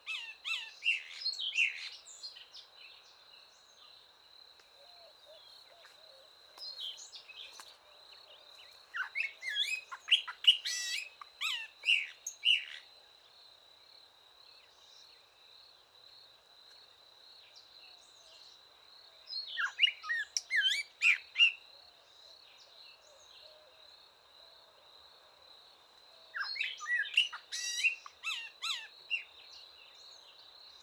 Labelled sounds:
Blue Mockingbird (Melanotis caerulescens)
- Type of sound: song